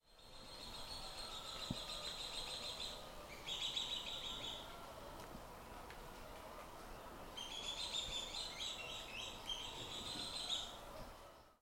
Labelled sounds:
Swallow-tailed Kite (Elanoides forficatus)
- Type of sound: flight call
- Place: Cerro Gaital, Panama
- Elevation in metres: 1100
- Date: 2018-07-13 10:30